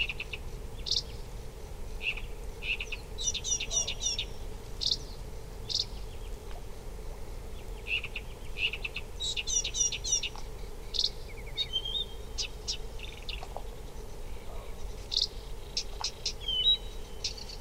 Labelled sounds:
Blyth's Reed Warbler (Acrocephalus dumetorum)